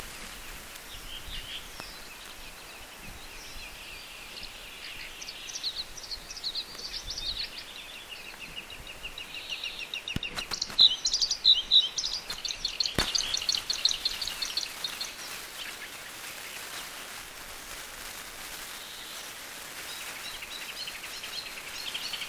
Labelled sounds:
Bluethroat (Luscinia svecica)
- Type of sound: imitation, song
- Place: Stekenjokk, Lappland, Sweden
- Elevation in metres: 800
- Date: 2017-06-08 04:00
- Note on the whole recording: Two Bluethroats, one nearby left and centre, the other more distant and to the right. The right one mimicks Icterine warbler (Hippolais icterina) at 05:59, 01:46 and 00:36. Noise due to wind induced glitches 00:12-00:39. The Red-spotted bluethroat (Luscinia svecica svecica) in Scandinavia breeds exclusively in alpine birch forest and alpine salix shrubland, far from any Icterine warbler biotopes and the Icterine warblers have ceased singing when the Bluethroat begins its autumn migration. It could therefore most likely not have learned to mimic the Icterine warbler as a nestling or during its early juvenile period. This may possibly seem to indicate that the Bluethroat's sensory learning phase is extended as compared to most Passerines, just as it is in the Marsh warbler (Acrocephalus palustris), another excellent mimic. See also XC374824